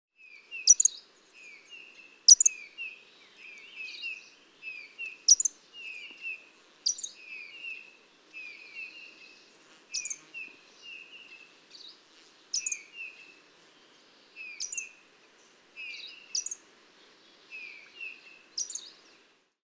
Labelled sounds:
Gansu Leaf Warbler (Phylloscopus kansuensis)
- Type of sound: call
- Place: Beishan National Forest Park, Qinghai, China
- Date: 2019-07-06 17:00